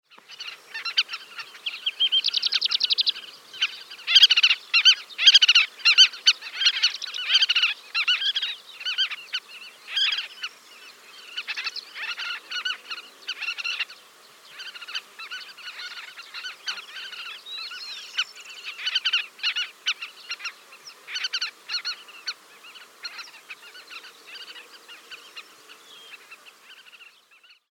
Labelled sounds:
Collared Pratincole (Glareola pratincola)
- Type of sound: flight call
- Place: Sierra Sur (near Lantejuela), Sevilla, Andalucía, Spain
- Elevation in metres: 140
- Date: 2019-04-14 16:00
- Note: Large group foraging in flight